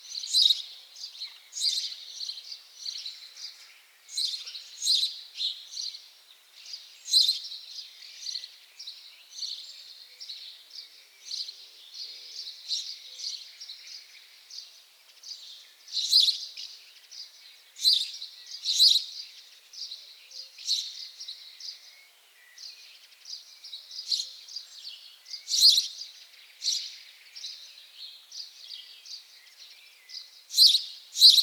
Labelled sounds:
House Sparrow (Passer domesticus)
- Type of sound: call
- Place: Greifswald, Mecklenburg-Vorpommern, Germany
- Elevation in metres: 0
- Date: 2021-05-30 06:00
- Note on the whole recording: Bird sat on a roof gutter, about 6m over ground; Tascam DR-100 MKiii + 40 cm parabola; wav: 48 kHz 24 bit; 56s; mp3: 320 kbps; HP 1000Hz 12dB; 56s